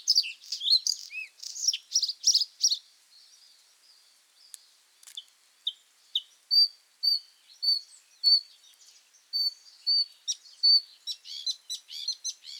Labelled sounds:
Bluethroat (Luscinia svecica)
- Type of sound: song